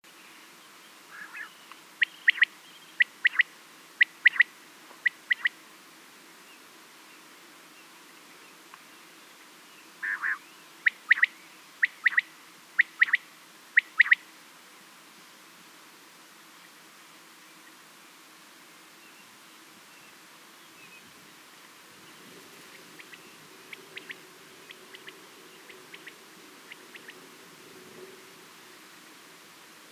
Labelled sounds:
Common Quail (Coturnix coturnix)
- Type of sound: song
- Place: Lutowiska, Bieszczady County, Podkarpackie Voivodeship, Poland
- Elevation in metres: 700
- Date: 2013-06-01 20:14
- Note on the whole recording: meadows, 3-5 birds accompanied mostly from 2:55.334 by Corn Crake (Crex crex) on the medow, most elevated locations in the Polish Bieszczady Mountains